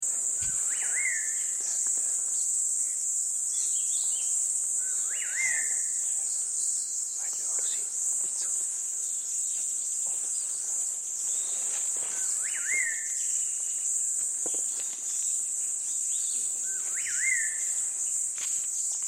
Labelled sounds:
Assam Laughingthrush (Trochalopteron chrysopterum)
- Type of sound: song
- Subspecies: godwini
- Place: Khonoma, Nagaland, India
- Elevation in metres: 2600
- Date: 2018-10-22 06:10
- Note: Three birds were seen in a bamboo thicket